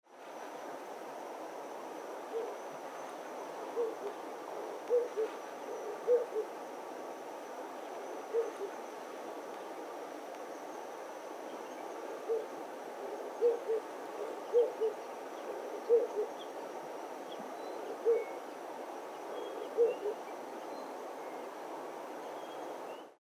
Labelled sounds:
Red-eyed Dove (Streptopelia semitorquata)
- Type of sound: song
- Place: Buhaguzi, Hoima, Western Region, Uganda
- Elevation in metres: 1100
- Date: 2015-03-10 10:17